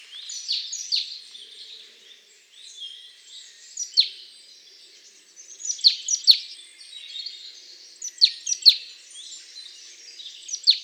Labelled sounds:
Great Tit (Parus major)
- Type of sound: aberrant, song
- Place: Rambouillet, Yvelines, Île-de-France, France
- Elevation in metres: 170
- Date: 2020-03-07 07:00